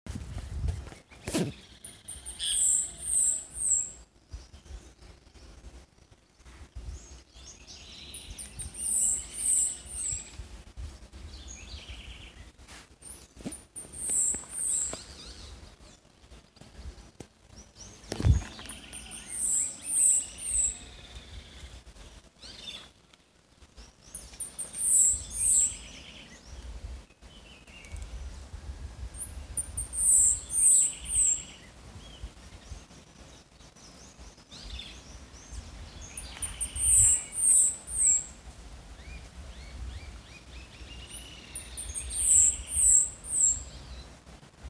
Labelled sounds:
Pectoral Sparrow (Arremon taciturnus)
- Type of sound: call, song
- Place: Martins, Rio Grande do Norte, Brazil
- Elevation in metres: 700
- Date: 2017-01-01 05:30